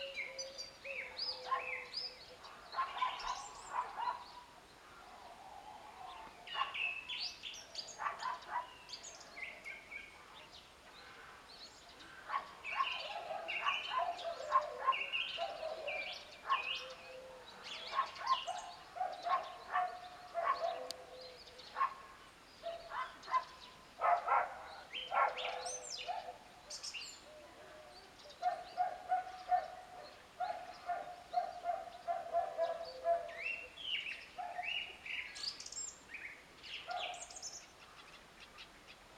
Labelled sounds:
Song Thrush (Turdus philomelos)
- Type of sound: song